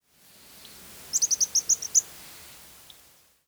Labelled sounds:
Plain-mantled Tit-Spinetail (Leptasthenura aegithaloides)
- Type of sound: call
- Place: Mahuida - Sendero Guayacan, Chile
- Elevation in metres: 1000
- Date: 2024-04-08 09:30